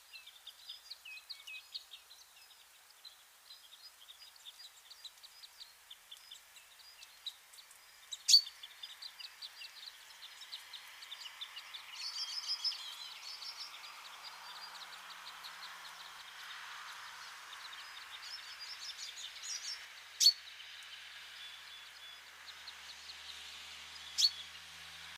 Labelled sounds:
Common Chaffinch (Fringilla coelebs)
- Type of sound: call